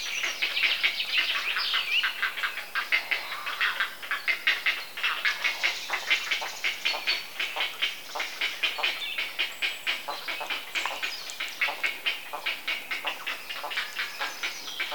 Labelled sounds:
Grey Heron (Ardea cinerea)